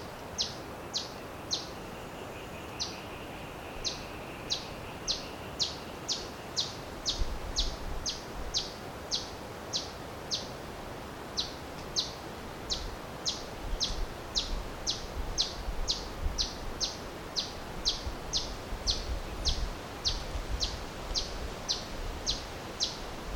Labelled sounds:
Common Bush Tanager (Chlorospingus flavopectus)